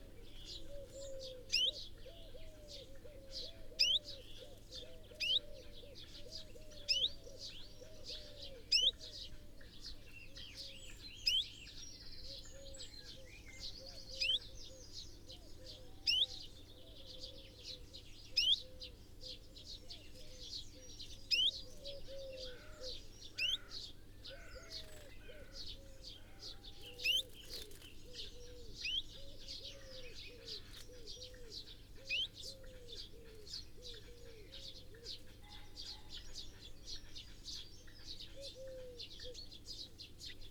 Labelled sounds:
Common Chiffchaff (Phylloscopus collybita)
- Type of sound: call